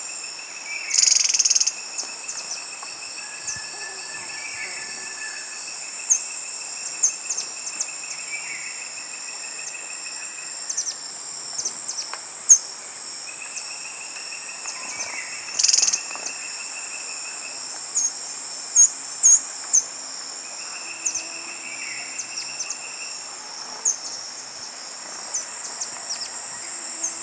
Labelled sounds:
White-eyed Stipplethroat (Epinecrophylla leucophthalma)